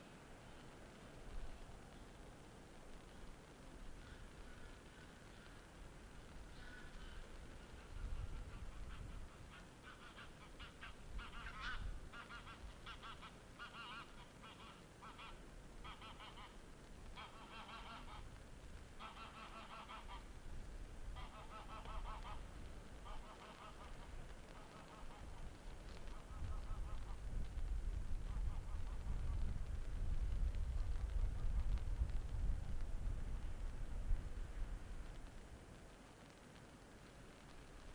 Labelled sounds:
Greylag Goose (Anser anser)
- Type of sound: nocturnal flight call
- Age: adult
- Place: Rùm, Highland Council, Scotland, United Kingdom
- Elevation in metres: 10
- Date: 2021-04-17 23:52